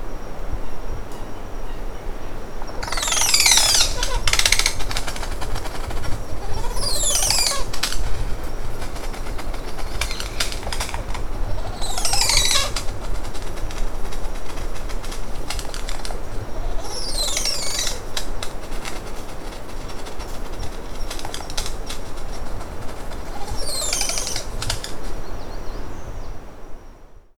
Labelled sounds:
Crested Oropendola (Psarocolius decumanus)